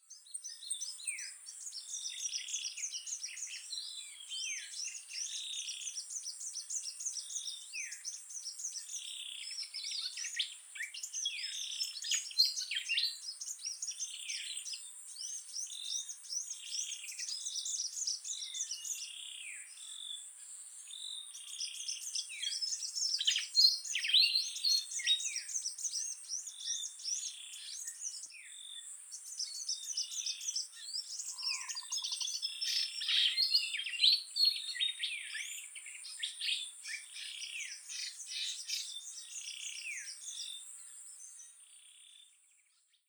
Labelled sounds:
Ruby-cheeked Sunbird (Chalcoparia singalensis)
- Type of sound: song
- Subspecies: koratensis
- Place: Muang Champasak (lake), Champasak, Laos
- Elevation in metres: 100
- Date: 2020-08-23 07:30
- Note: Male and female, not sure if both were vocalising or only the male